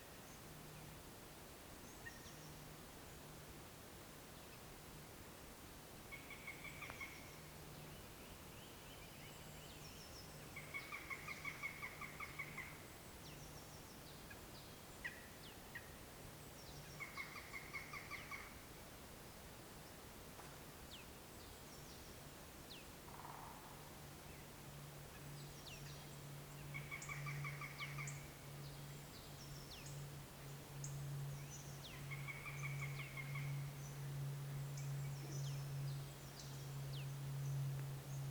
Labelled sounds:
Eurasian Jay (Garrulus glandarius)